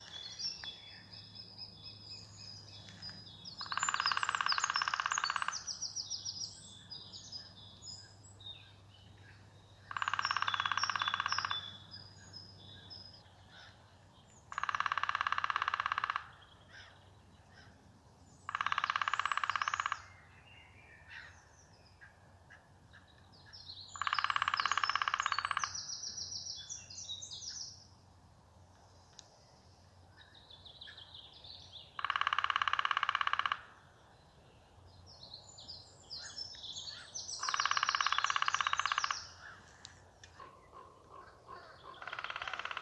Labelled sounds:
Lesser Spotted Woodpecker (Dryobates minor)
- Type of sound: drumming
- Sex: male
- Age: adult
- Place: Lektorsstigen (near Stockholm), Stockholm Municipality, Stockholms län, Sweden
- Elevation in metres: 20
- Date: 2023-05-30 06:00